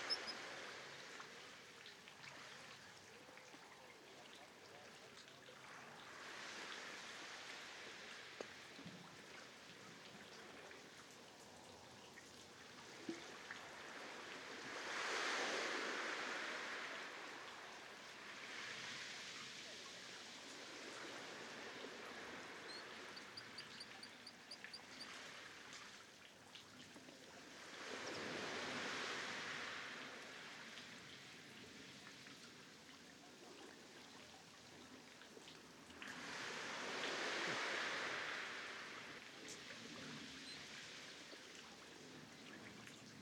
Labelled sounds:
Black Guillemot (Cepphus grylle)
- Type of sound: call